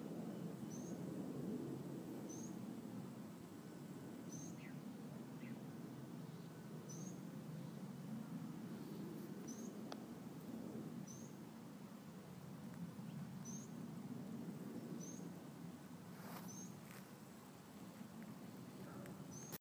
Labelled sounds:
Northern Mockingbird (Mimus polyglottos)
- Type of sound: call